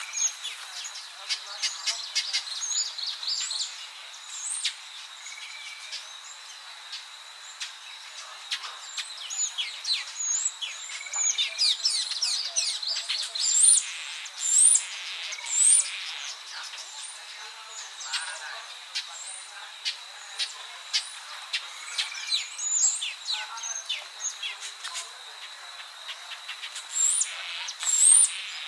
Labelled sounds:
Taveta Weaver (Ploceus castaneiceps)
- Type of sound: call, song
- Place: Ol Tukai, Kajiado County, Kenya
- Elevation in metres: 1100
- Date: 2017-10-18 13:05
- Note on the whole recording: Birds seem in Yellow-barked Acacia within hotel grounds